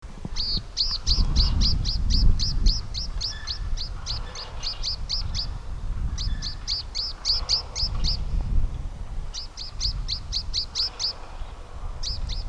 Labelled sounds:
Levaillant's Cisticola (Cisticola tinniens)
- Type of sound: call
- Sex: male
- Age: adult
- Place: Verlaat farm, south of BFN, Bloemfontein, Free State, South Africa
- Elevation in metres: 1400
- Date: 2021-03-14 09:00